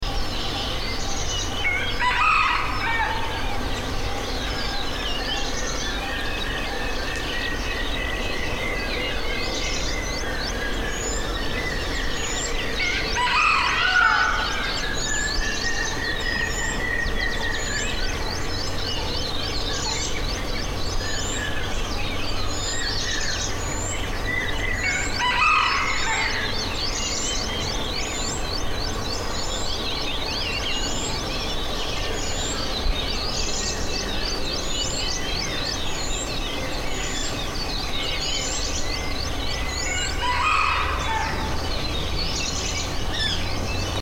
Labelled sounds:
Red Junglefowl (Gallus gallus)
- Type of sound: call
- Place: Corbett park, India
- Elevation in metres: 500
- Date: 2016-06-12 05:30